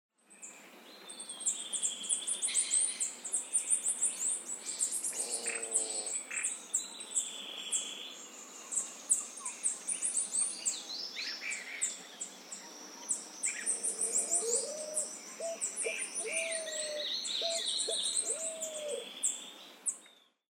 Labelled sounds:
Brown Tanager (Orchesticus abeillei)
- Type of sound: song
- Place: Santo Antonio do Pinhal, São Paulo State, Brazil
- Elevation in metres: 1300
- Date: 2012-12-24 09:00
- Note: Group 5 individuals